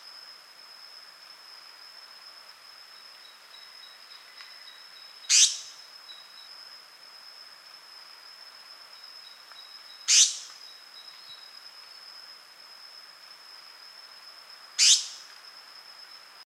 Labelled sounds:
Black-cheeked Gnateater (Conopophaga melanops)
- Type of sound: call